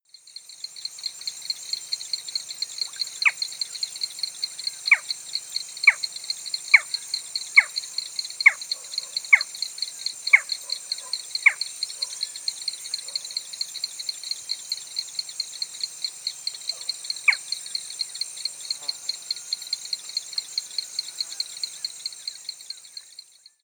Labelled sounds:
Ash-throated Crake (Mustelirallus albicollis)
- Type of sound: call
- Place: Savane Beauséjour, Montsinéry-Tonnegrande, French Guiana
- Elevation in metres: 10
- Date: 2020-02-20 18:00